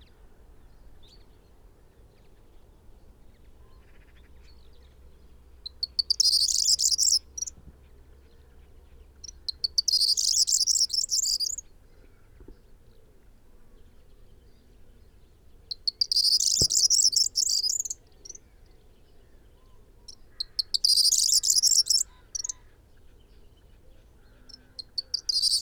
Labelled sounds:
Corn Bunting (Emberiza calandra)
- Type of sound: song